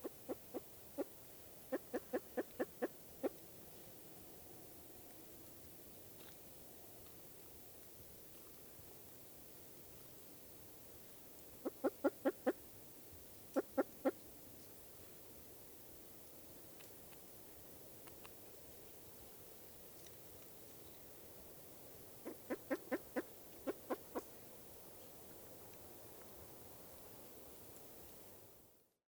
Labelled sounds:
Spruce Grouse (Canachites canadensis)
- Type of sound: call